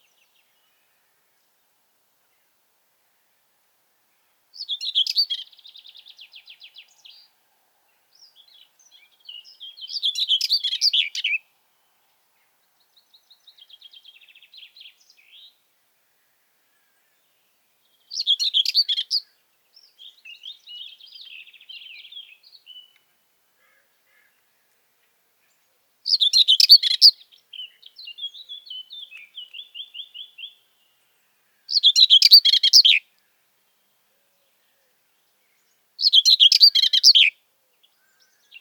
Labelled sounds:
Common Whitethroat (Curruca communis)
- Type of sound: song
- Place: Bernissart, Hainaut, Wallonie, Belgium
- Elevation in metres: 20
- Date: 2019-07-02 08:30